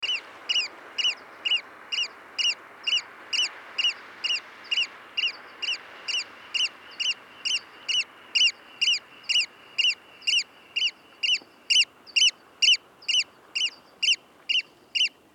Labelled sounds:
Eurasian Oystercatcher (Haematopus ostralegus)
- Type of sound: flight call
- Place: Penvénan, Cotes-d'Armor, Brittany, France
- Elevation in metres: 0
- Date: 2012-07-25 16:30